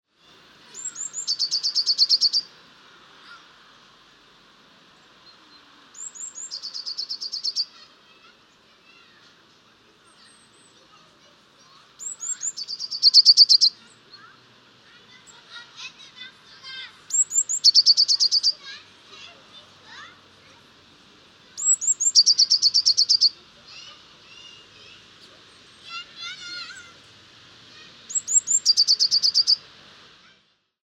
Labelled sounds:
Eurasian Blue Tit (Cyanistes caeruleus)
- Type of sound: domination, song
- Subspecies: caeruleus
- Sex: male
- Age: adult
- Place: Bregenz, Bregenz, Vorarlberg, Austria
- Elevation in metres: 400
- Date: 2020-02-22 10:00